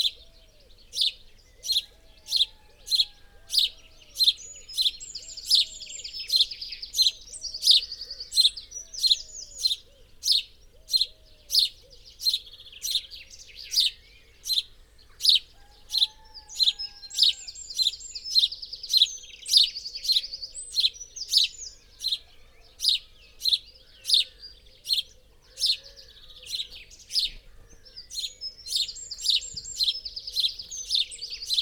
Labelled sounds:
House Sparrow (Passer domesticus)
- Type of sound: call